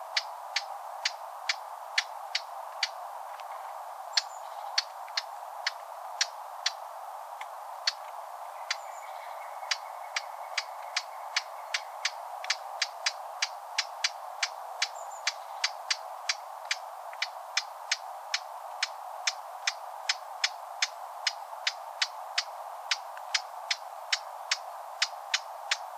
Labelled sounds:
Eurasian Blackcap (Sylvia atricapilla)